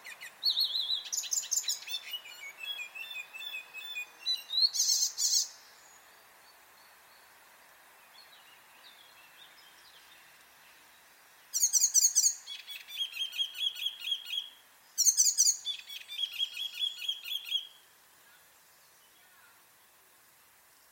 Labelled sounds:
Icterine Warbler (Hippolais icterina)
- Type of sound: song